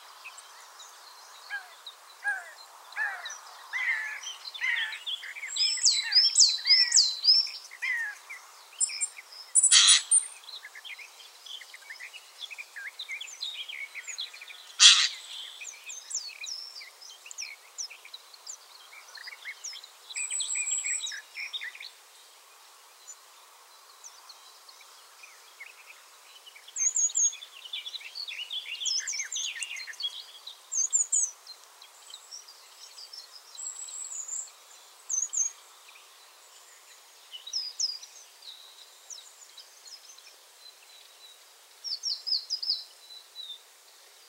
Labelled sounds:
Coal Tit (Periparus ater)